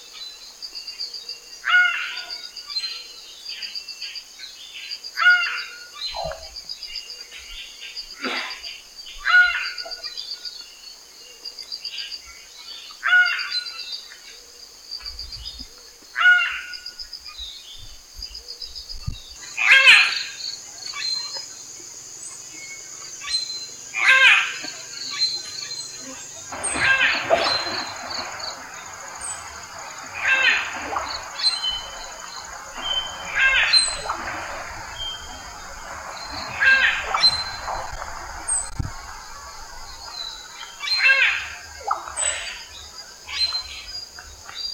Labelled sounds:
Flores Crow (Corvus florensis)
- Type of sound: call